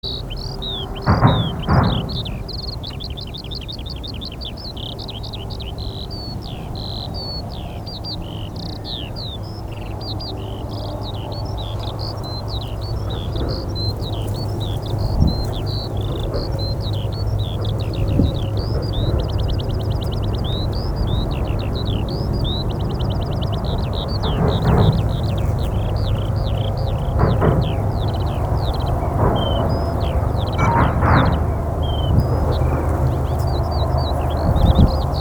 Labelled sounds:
Eurasian Skylark (Alauda arvensis)
- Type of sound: song
- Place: Sennoy, Volskiy rayon, Saratovskaya oblast', Russian Federation
- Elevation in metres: 30
- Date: 2017-04-11 12:00